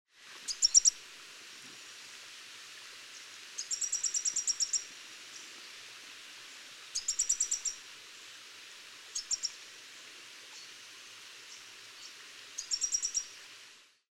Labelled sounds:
Green-tailed Sunbird (Aethopyga nipalensis)
- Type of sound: call
- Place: Eagle Nest, Lama camp area, Arrunachal Pradesh, India
- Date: 2018-03-30 08:00